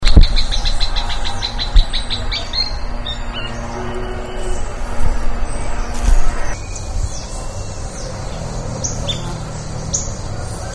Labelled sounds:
Stripe-breasted Spinetail (Synallaxis cinnamomea)
- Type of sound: song
- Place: Laguna de Pedro Palo, Cundinamarca, Colombia
- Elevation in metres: 2000
- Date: 2009-08-16 08:00